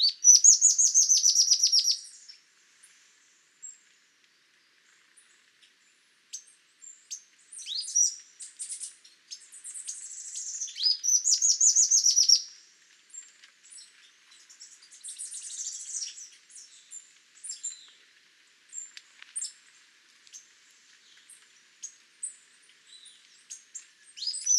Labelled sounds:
Sooty-capped Bush Tanager (Chlorospingus pileatus)